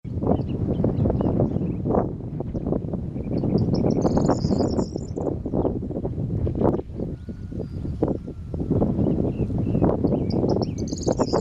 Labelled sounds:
Corn Bunting (Emberiza calandra)
- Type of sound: song
- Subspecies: calandra
- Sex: male
- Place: Toky, Pidvolochys'kyi district, Ternopil's'ka oblast, Ukraine
- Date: 2019-03-31 18:30